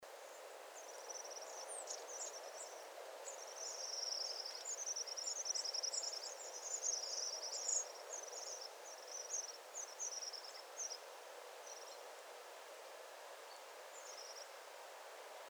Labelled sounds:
Long-tailed Tit (Aegithalos caudatus)
- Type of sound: alarm call, call
- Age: adult
- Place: Gebrande Kamp, Milsbeek, Netherlands
- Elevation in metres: 10
- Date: 2020-11-21 10:00